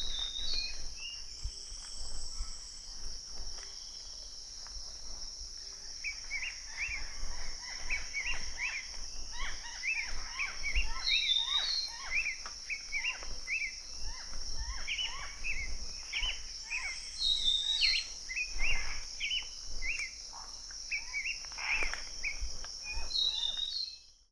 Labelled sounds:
Sumba Jungle Flycatcher (Cyornis stresemanni)
- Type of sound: song